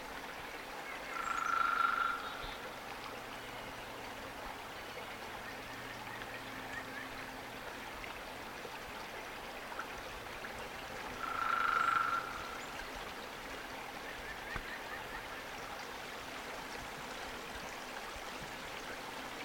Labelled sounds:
Hairy Woodpecker (Leuconotopicus villosus)
- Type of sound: drumming